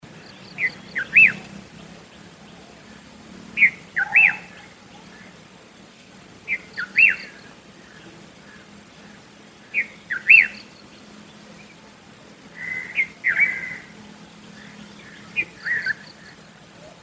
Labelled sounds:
Red-vented Bulbul (Pycnonotus cafer)
- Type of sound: song
- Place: Cotarli, Sanguem, South Goa, Goa, India
- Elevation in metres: 20
- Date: 2014-08-15 09:30